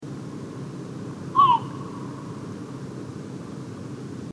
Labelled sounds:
Eurasian Bittern (Botaurus stellaris)
- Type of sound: call, flight call, nocturnal flight call
- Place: Edsta, Hudiksvall County, Gävleborgs län, Sweden
- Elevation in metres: 60
- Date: 2022-05-05 00:22